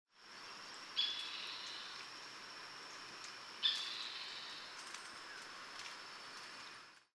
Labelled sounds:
Whitehead's Broadbill (Calyptomena whiteheadi)
- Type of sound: call
- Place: Mount Kinabalu lower slopes, Sabah, Borneo, Malaysia
- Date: 2017-02-03 10:00